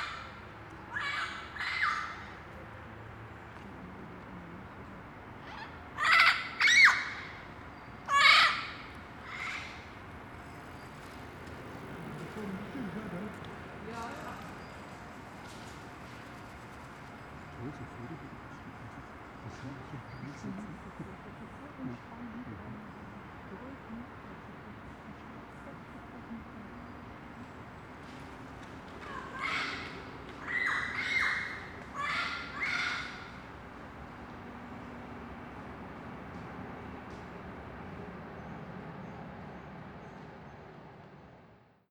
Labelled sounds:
Yellow-headed Amazon (Amazona oratrix)
- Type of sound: call